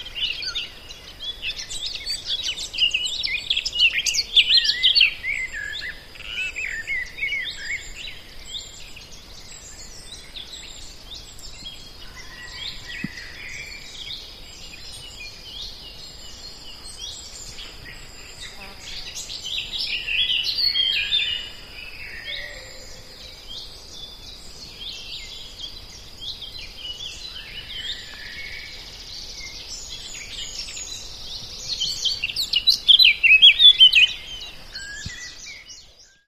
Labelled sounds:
Eurasian Blackcap (Sylvia atricapilla)
- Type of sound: song